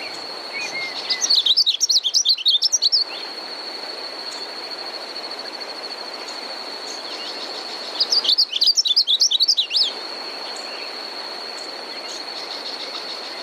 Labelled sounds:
Glaucous-blue Grosbeak (Cyanoloxia glaucocaerulea)